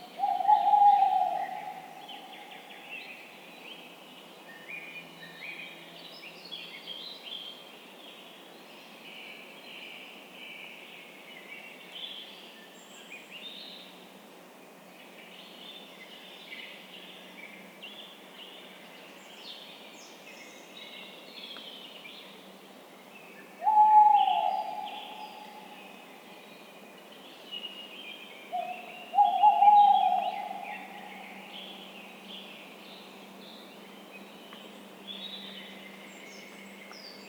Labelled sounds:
Tawny Owl (Strix aluco)
- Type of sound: song